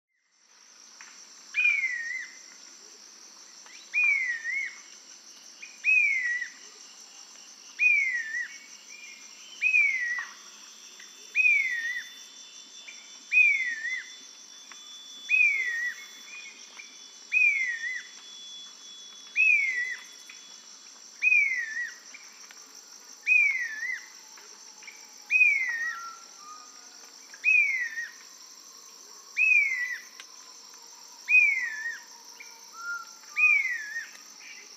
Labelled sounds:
Dusky-tailed Flatbill (Ramphotrigon fuscicauda)
- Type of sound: call
- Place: Senador Guiomard, Acre, Brazil
- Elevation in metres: 180
- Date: 2013-07-13 07:30